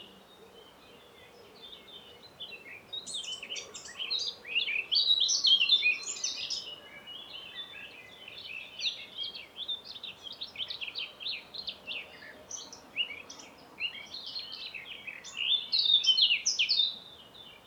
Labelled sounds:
Eurasian Blackcap (Sylvia atricapilla)